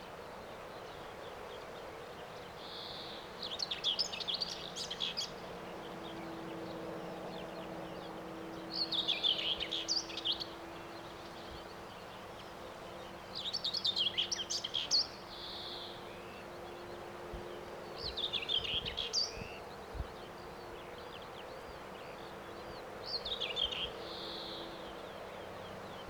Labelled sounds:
Common Whitethroat (Curruca communis)
- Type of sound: song